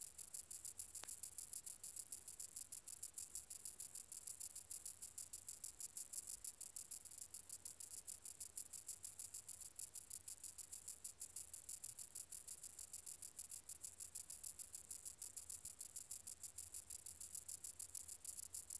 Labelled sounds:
Stripe-winged Grasshopper (Stenobothrus lineatus)
- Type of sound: courtship song